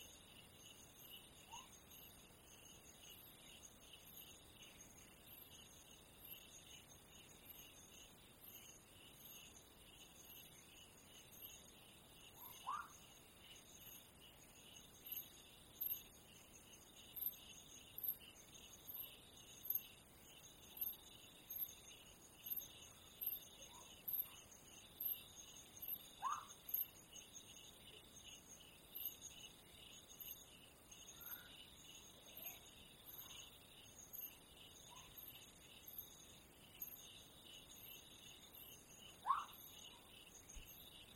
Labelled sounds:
Sunda Scops Owl (Otus lempiji)